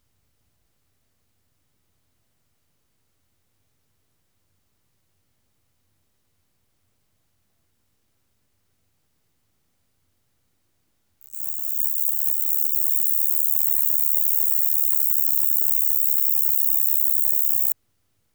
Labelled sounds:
Roesel’s Bush-cricket (Roeseliana roeselii)
- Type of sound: calling song